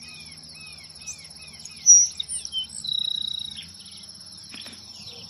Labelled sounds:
Grassland Sparrow (Ammodramus humeralis)
- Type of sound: song
- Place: Estação Ecológica Mata Preta, Abelardo Luz, Santa Catarina, Brazil
- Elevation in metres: 950
- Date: 2015-12-18 10:00